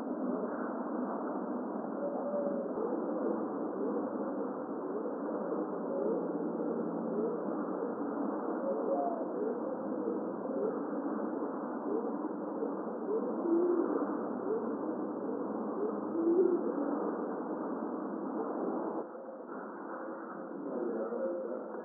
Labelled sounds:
Rock Dove (Columba livia)
- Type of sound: song